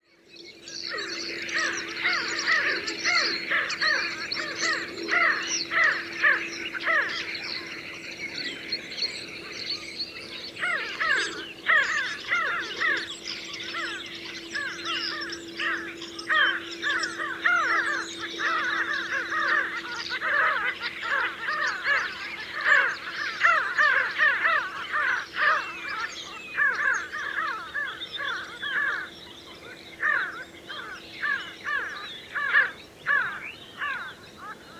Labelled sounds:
Pin-tailed Sandgrouse (Pterocles alchata)
- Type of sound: call, flight call
- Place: steppes west of A-2214, between Ontineña and Candasnos, Los Monegros, Huesca, Aragón, Spain
- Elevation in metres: 300
- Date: 2019-12-06 10:00
- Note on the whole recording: Calls of a passing flock